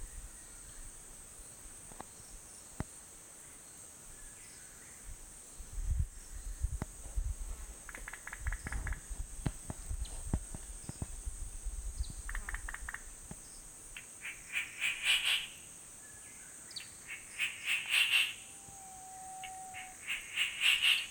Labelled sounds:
Lowland Sooty Boubou (Laniarius leucorhynchus)
- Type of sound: call, song
- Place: Semuliki National Park, Uganda
- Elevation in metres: 700
- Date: 2023-07-04 16:00